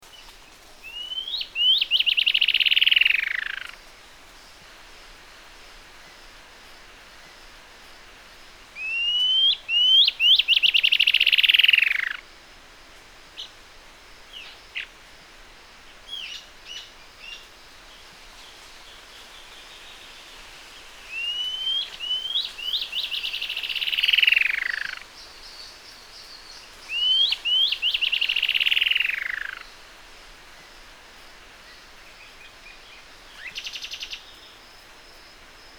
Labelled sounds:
Bluish-slate Antshrike (Thamnomanes schistogynus)
- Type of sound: call, song
- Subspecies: schistogynus
- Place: Collpa Chuncho, Tampopata, Madre de Dios, Peru
- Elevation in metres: 200
- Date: 2011-04-09 08:00